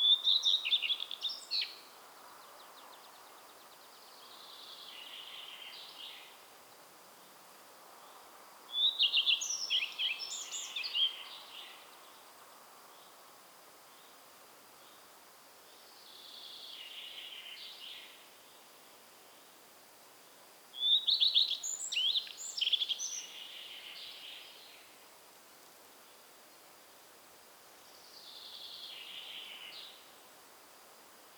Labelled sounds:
Common Redstart (Phoenicurus phoenicurus)
- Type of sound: song